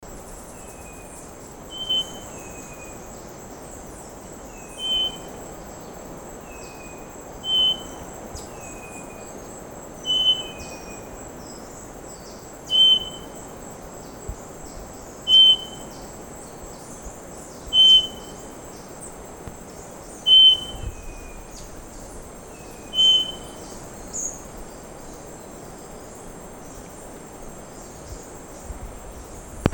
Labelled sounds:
Stripe-throated Wren (Cantorchilus leucopogon)
- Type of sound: song
- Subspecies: leucopogon
- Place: Central Valle de Anchicaya, off Valle del Cauca, Colombia
- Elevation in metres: 1000
- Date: 2020-01-12 10:30